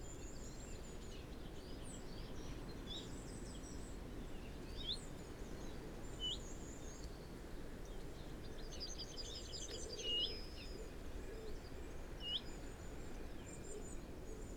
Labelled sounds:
Willow Warbler (Phylloscopus trochilus)
- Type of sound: call